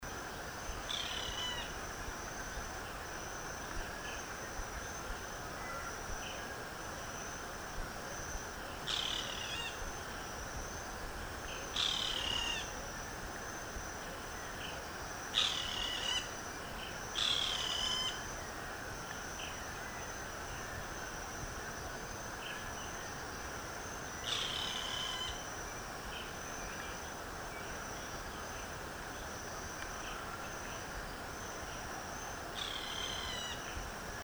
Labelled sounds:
Boat-billed Flycatcher (Megarynchus pitangua)
- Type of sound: call
- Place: Rancho Cielito, Tamaulipas, Mexico
- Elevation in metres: 140
- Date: 1991-08-04
- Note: Calls from one bird after concluding dawn song